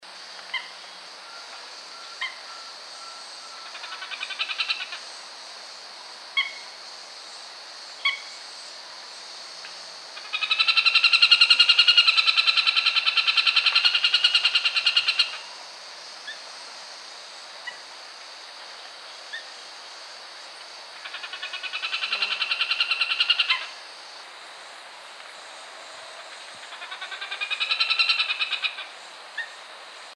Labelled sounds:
Orange-breasted Falcon (Falco deiroleucus)
- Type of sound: call, song
- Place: Rio Tapajós, Apuí, Amazonas, Brazil
- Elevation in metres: 107
- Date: 2008-03-13 11:50
- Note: DCB 618-10, pearched